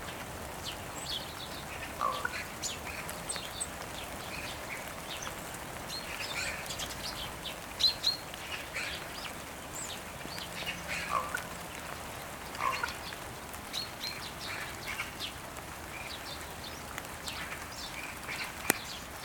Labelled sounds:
Northern Raven (Corvus corax)
- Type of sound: call